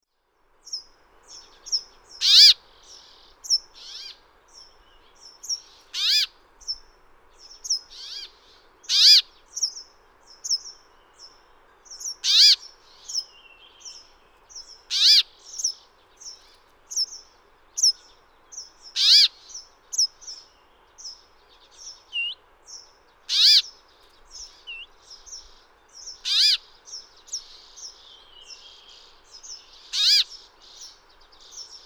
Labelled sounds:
Brambling (Fringilla montifringilla)
- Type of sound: call
- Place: Tana, Finnmark, Norway
- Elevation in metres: 300
- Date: 2004-06-17